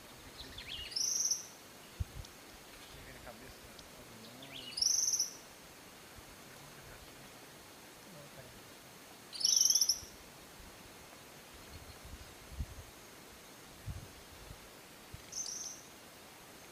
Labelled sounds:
Tropical Kingbird (Tyrannus melancholicus)
- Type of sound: call
- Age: adult
- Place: Parque Estadual da Serra Dourada, Mossâmedes, Goiás, Brazil
- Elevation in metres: 950
- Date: 2023-12-23 11:36
- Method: in the hand